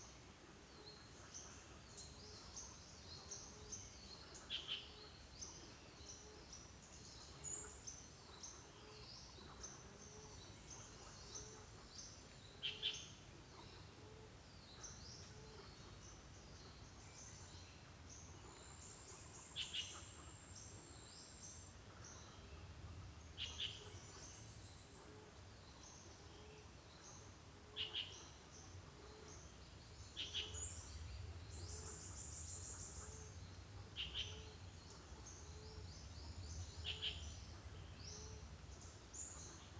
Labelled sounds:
Common Emerald Dove (Chalcophaps indica)
- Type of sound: song
- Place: Panjia, Danzhou, Hainan, China
- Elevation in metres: 130
- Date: 2023-03-16 16:00